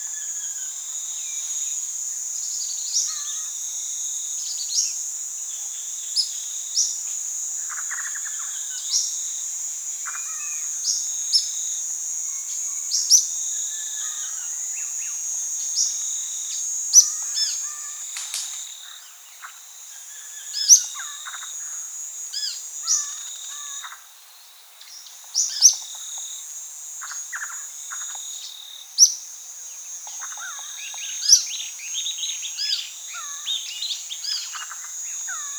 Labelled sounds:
Sooty-headed Tyrannulet (Phyllomyias griseiceps)